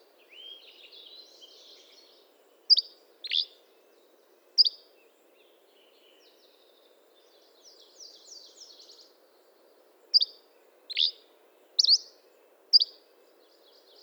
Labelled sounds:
American Dusky Flycatcher (Empidonax oberholseri)
- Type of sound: song